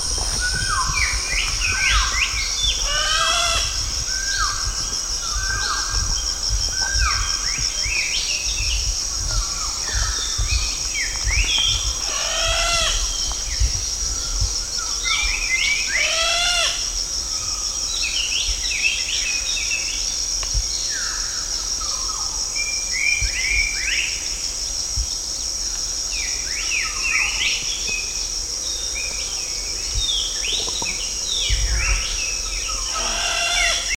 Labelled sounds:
Calayan Rail (Gallirallus calayanensis)
- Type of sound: call